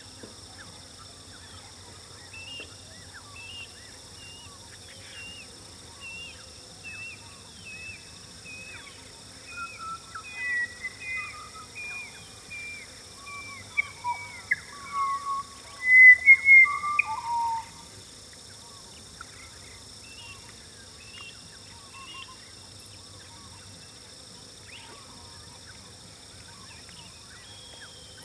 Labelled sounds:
Pied Butcherbird (Cracticus nigrogularis)
- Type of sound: song